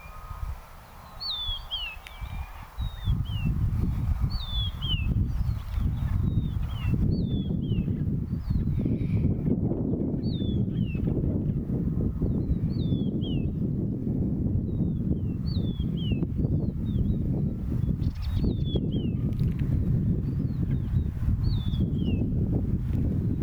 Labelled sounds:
Rufous-naped Lark (Mirafra africana)
- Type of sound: call